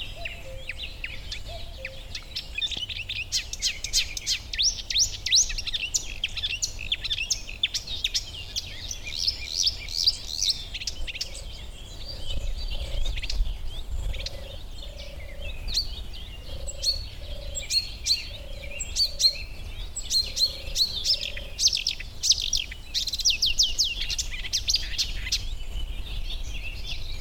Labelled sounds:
Marsh Warbler (Acrocephalus palustris)
- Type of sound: song